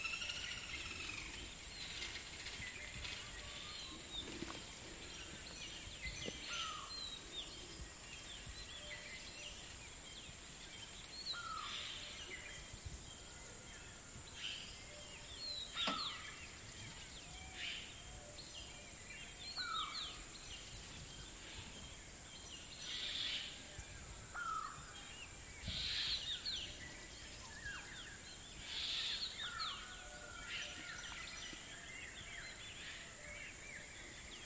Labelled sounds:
Jungle Owlet (Glaucidium radiatum)
- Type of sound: song
- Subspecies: radiatum
- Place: Teliya, Seoni, Madhya Pradesh, India
- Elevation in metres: 460
- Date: 2011-05-28 06:30